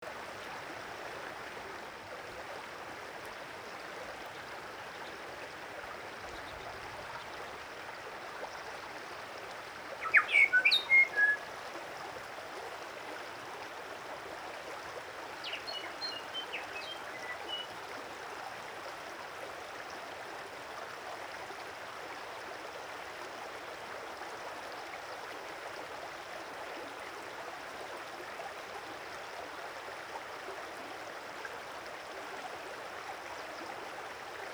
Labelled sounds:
New Zealand Bellbird (Anthornis melanura)
- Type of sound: song
- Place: Christchurch, Christchurch City, Canterbury, New Zealand
- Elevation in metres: 0
- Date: 2013-10-19 18:00